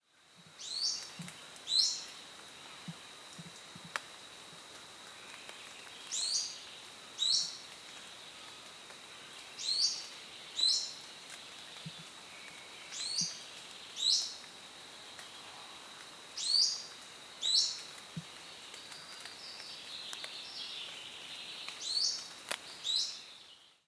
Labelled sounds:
Ochre-cheeked Spinetail (Synallaxis scutata)
- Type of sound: song
- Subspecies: whitii
- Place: Florida, Santa Cruz, Bolivia
- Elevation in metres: 1000
- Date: 2015-08-27 09:30